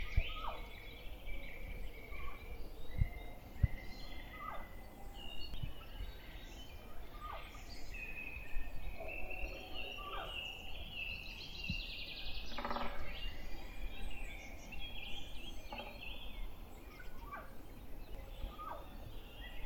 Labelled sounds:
Black Woodpecker (Dryocopus martius)
- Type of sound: call
- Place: Region Hannover (near Uetze), Niedersachsen, Germany
- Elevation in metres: 50
- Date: 2021-03-19 08:00
- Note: In dense mixed forest, distant calls